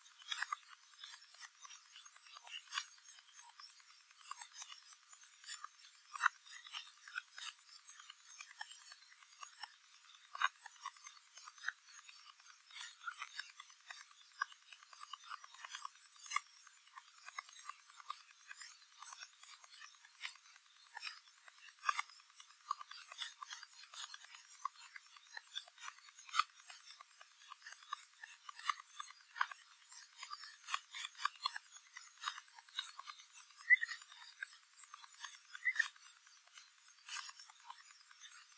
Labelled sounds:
Lichtenstein's Sandgrouse (Pterocles lichtensteinii)